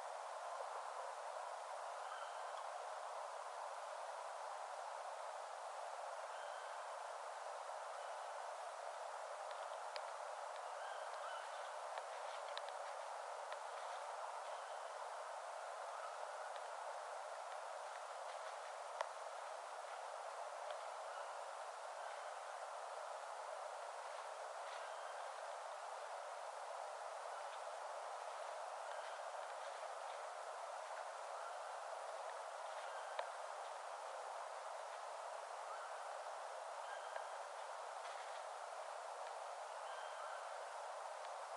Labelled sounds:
Tawny Owl (Strix aluco)
- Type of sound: call